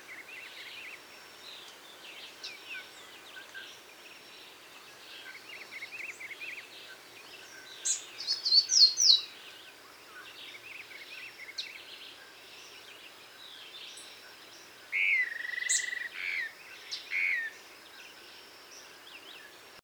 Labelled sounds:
Swainson's Flycatcher (Myiarchus swainsoni)